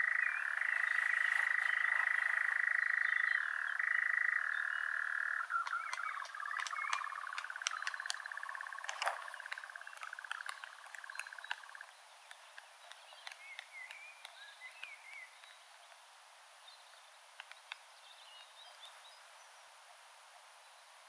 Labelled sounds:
European Nightjar (Caprimulgus europaeus)